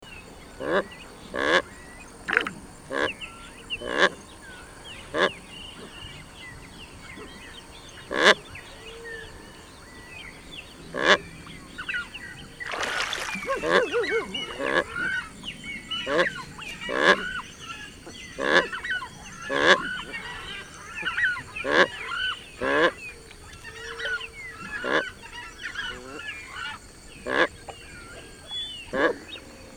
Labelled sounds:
Orinoco Goose (Neochen jubata)
- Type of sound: call
- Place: Barba Azul Nature Reserve, Beni, Bolivia
- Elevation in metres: 150
- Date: 2014-09-11 17:30